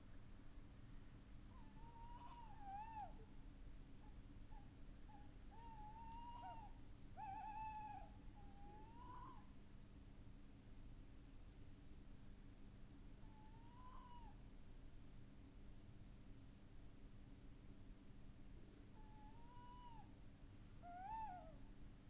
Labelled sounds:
Tawny Owl (Strix aluco)
- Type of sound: call
- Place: Ryedale District, (near Helperthorpe), North Yorkshire, England, United Kingdom
- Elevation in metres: 90
- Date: 2020-12-13 06:11